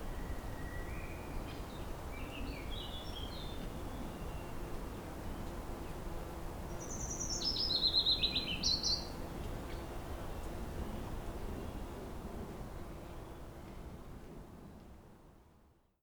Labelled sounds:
Willow Warbler (Phylloscopus trochilus)
- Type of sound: song